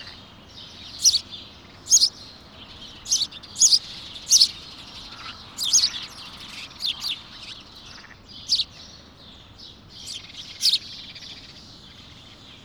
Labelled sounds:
Italian Sparrow (Passer italiae)
- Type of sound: call